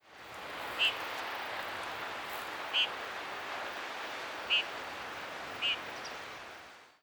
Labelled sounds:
Red-backed Shrike (Lanius collurio)
- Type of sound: call
- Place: Ferrol (near Valdoviño), A Coruña, Galicia, Spain
- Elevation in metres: 20
- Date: 2017-07-06 12:00